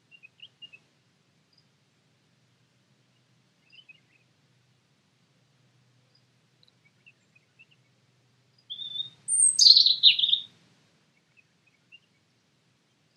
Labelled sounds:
European Robin (Erithacus rubecula)
- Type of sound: song